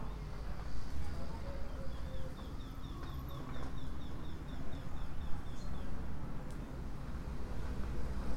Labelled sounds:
Eurasian Wryneck (Jynx torquilla)
- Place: Pla de Mallorca (near Can Picafort), Illes Balears, Illes Balears, Spain
- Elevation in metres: 0
- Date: 2022-06-03 08:30